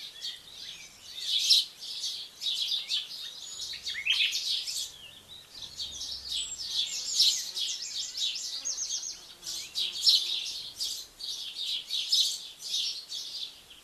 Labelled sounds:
House Sparrow (Passer domesticus)